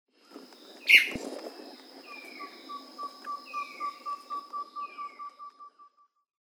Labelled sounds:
Tschudi's Woodcreeper (Xiphorhynchus chunchotambo)
- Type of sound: call
- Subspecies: chunchotambo
- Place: Ridge NE of Puerto Ocopa, Junin dept., Peru
- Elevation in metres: 1100
- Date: 2012-06-24 08:00
- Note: Natural call from a bird about 4-5m up in understory of upper tropical humid forest